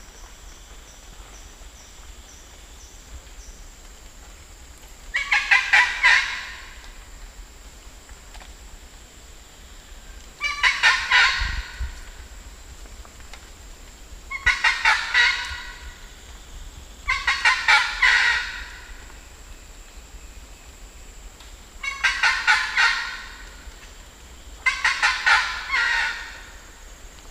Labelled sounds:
Red-throated Caracara (Ibycter americanus)
- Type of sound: call